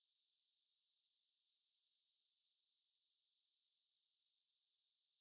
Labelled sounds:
European Pied Flycatcher (Ficedula hypoleuca)
- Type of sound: nocturnal flight call
- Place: Maresme (near El Masnou), Barcelona, Catalunya, Spain
- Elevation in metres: 40
- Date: 2021-08-28 03:18
- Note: Urban recording. 500m from seashore